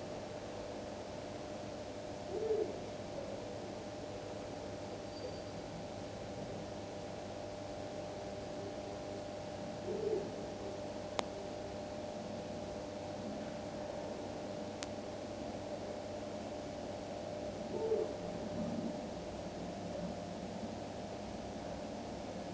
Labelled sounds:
Eurasian Eagle-Owl (Bubo bubo)
- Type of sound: nocturnal flight call